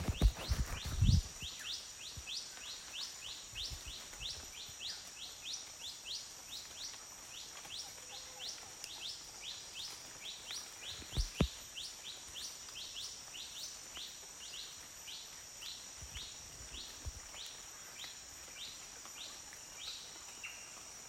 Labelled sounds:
Tawny Straightbill (Timeliopsis griseigula)
- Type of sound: call
- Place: near Malagufuk, Klasow Valley, Sorong, Papua Barat, Indonesia
- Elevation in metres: 20
- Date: 2019-06-18 16:00
- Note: Four birds in mixed flock with pitohuis. What appeared to be one adult and one juvenile were contact calling back to each other with these single "chip" notes